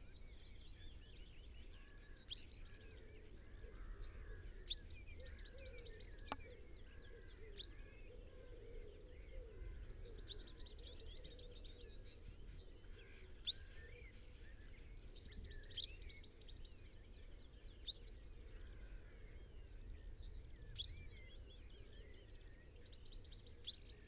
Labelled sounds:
Western Yellow Wagtail (Motacilla flava)